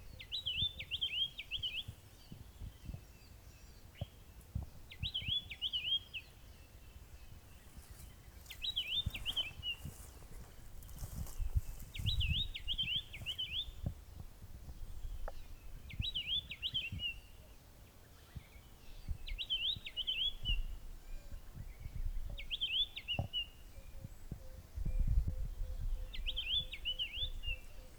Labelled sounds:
White-browed Scrub Robin (Cercotrichas leucophrys)
- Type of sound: song